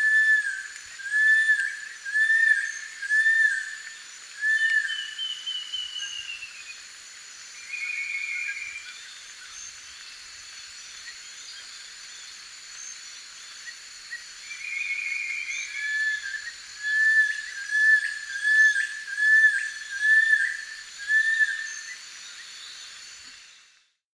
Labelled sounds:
Long-billed Woodcreeper (Nasica longirostris)
- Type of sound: song